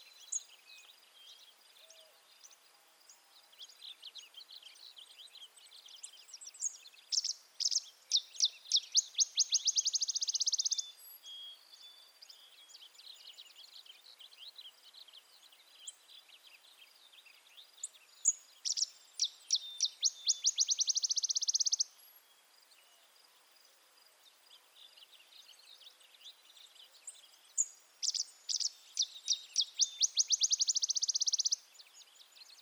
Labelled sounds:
Botteri's Sparrow (Peucaea botterii)
- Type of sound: song